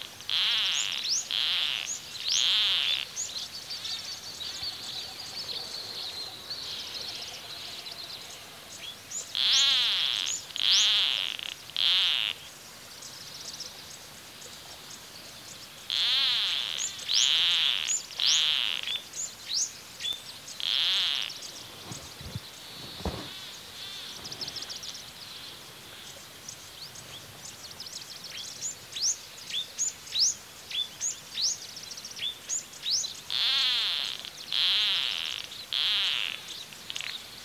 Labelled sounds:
White-tipped Plantcutter (Phytotoma rutila)
- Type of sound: song